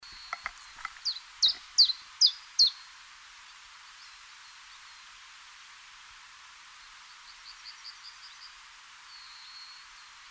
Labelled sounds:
Common Chiffchaff (Phylloscopus collybita)
- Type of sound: song
- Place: Meadow Nannhofen, Oberbayern, Bayern, Germany
- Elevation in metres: 550
- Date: 2017-04-29 18:00